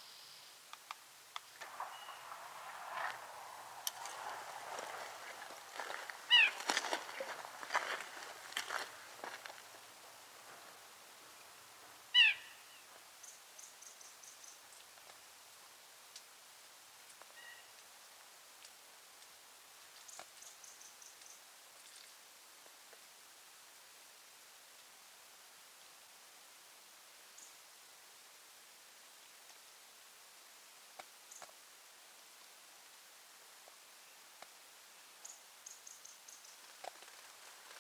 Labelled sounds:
White-breasted Nuthatch (Sitta carolinensis)
- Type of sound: call